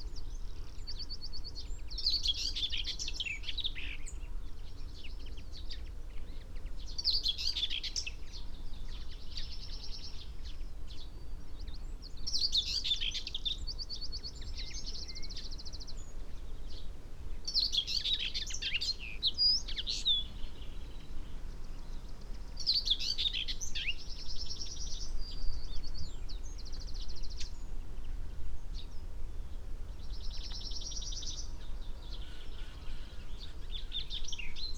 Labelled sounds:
Common Whitethroat (Curruca communis)
- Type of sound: song